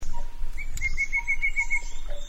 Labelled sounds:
Golden Babbler (Cyanoderma chrysaeum)
- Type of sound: song
- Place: Eaglenest Wildlife Sanctuary, Arunachal Pradesh, India
- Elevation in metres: 2200
- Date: 2011-04-15 17:00
- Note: not seen calling but present